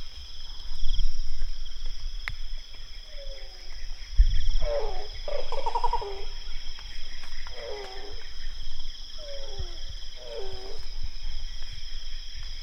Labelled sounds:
Great Blue Turaco (Corythaeola cristata)